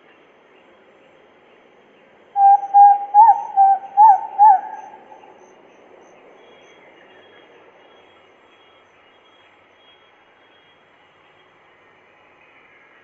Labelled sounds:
Spotted Antpitta (Hylopezus macularius)
- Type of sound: song